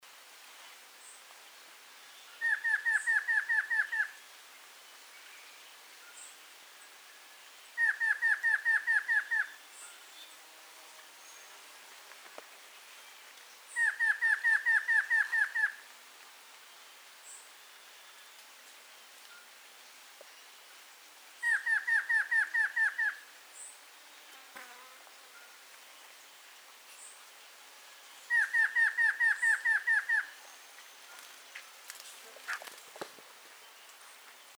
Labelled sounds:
Variable Antshrike (Thamnophilus caerulescens)
- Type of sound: song
- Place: 'Siberia' NE of Empalme, Santa Cruz dept., Bolivia
- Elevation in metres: 2600
- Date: 2013-09-13 09:00